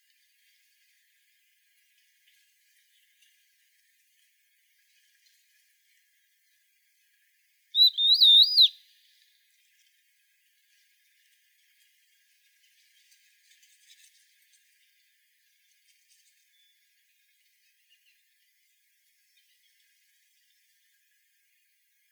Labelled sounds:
Stripe-backed Antbird (Myrmorchilus strigilatus)
- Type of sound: song